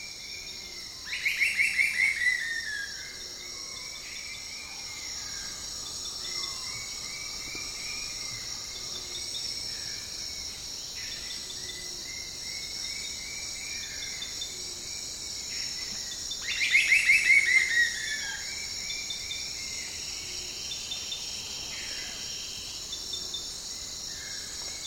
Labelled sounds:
Amazonian Barred Woodcreeper (Dendrocolaptes certhia)